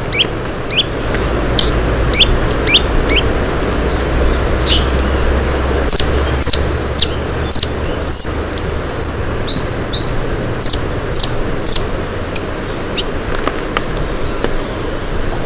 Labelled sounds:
Scaly-breasted Hummingbird (Phaeochroa cuvierii)
- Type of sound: song